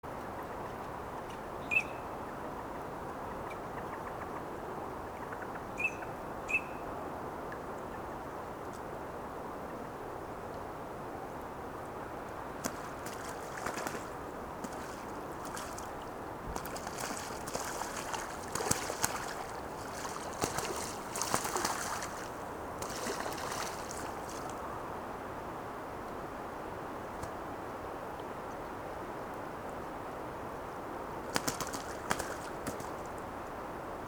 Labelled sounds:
Eurasian Teal (Anas crecca)
- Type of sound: call, flight call, noise of wings
- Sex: male
- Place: Noyabrsk, Gorod Noyabr'sk, Yamalo-Nenetskiy, Russian Federation
- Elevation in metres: 100
- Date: 2018-05-28 04:00